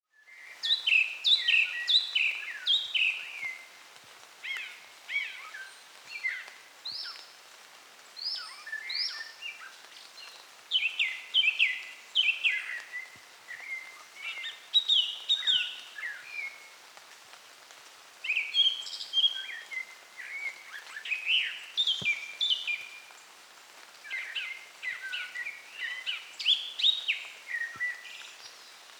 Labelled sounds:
Song Thrush (Turdus philomelos)
- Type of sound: song
- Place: Ziarat, Golestan Province, Iran
- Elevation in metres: 1300
- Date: 2022-04-26 16:30